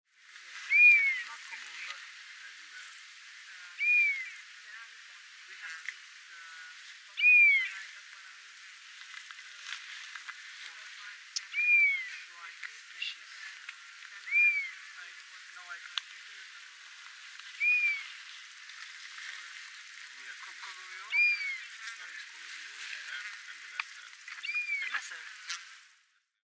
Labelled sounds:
European Honey Buzzard (Pernis apivorus)
- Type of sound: flight call
- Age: juvenile
- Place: Kiskunhalas, Kiskunhalas District, Bács-Kiskun, Hungary
- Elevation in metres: 130
- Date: 2020-08-13 12:00